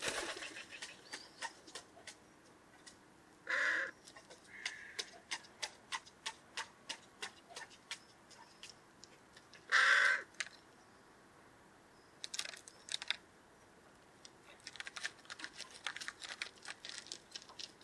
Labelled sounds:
Hooded Crow (Corvus cornix)